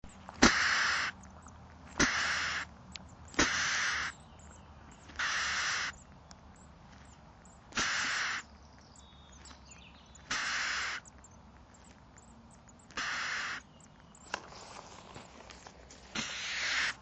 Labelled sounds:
Marsh Tit (Poecile palustris)
- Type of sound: Hissing call
- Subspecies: dresseri
- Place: Monks Wood, Cambridgeshire, England, United Kingdom
- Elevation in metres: 20
- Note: Hiss of female brooding small (5 day old) young in response to predator at nest entrance. The young can be heard peeping